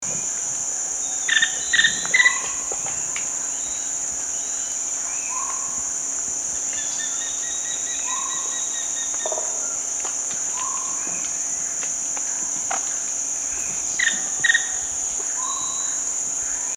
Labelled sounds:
Flammulated Bamboo Tyrant (Hemitriccus flammulatus)
- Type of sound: call
- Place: Rio Chandless - Parque Estadual Chandless, Manoel Urbano - Acre, Brazil
- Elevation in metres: 180
- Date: 2019-05-07 07:00